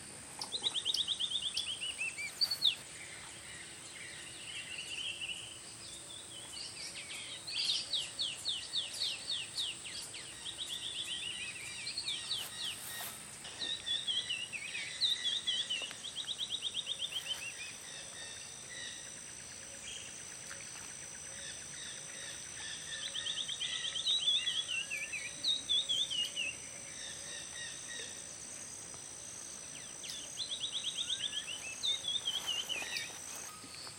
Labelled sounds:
Masked Gnatcatcher (Polioptila dumicola)
- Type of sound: song
- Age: adult
- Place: Piscicultura - Goiânia, Goiânia, Goiás, Brazil
- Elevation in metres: 700
- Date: 2022-11-26 7:03
- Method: in the hand